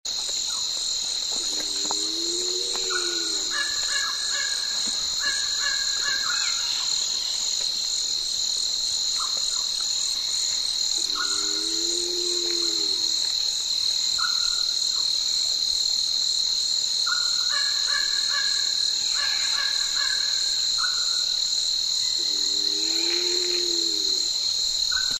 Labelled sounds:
Finsch's Imperial Pigeon (Ducula finschii)
- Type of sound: song
- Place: Pokili Reserve, New Britain, Bismarck Archipelago, Papua New Guinea
- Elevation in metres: 10
- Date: 2008-08-11 10:00